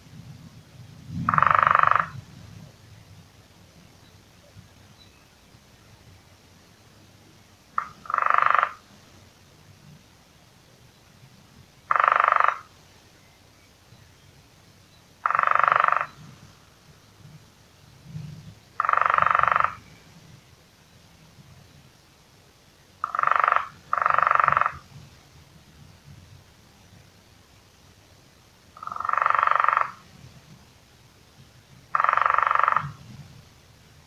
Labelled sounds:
Lesser Spotted Woodpecker (Dryobates minor)
- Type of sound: drumming